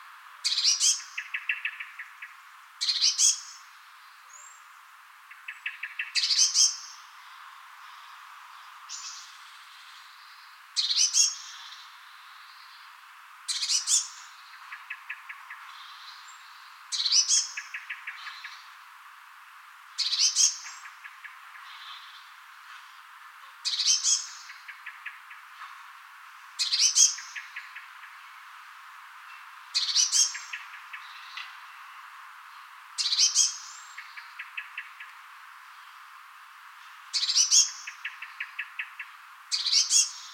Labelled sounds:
Eurasian Blue Tit (Cyanistes caeruleus)
- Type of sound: call